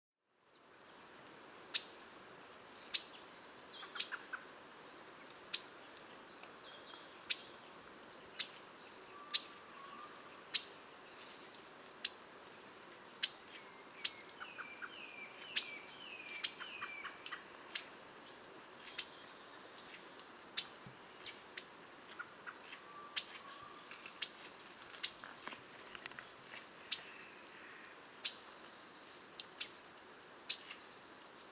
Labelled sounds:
Rusty-browed Warbling Finch (Microspingus erythrophrys)
- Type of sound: call
- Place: Calilegua NP, Jujuy, Argentina
- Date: 2013-10-19 17:00